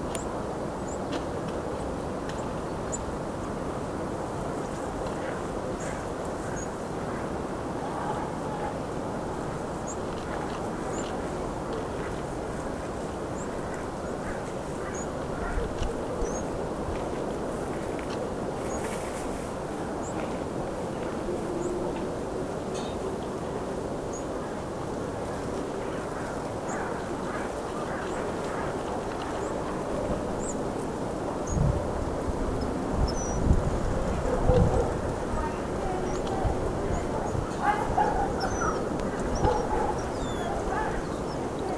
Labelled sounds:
Hawfinch (Coccothraustes coccothraustes)
- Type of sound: quiet song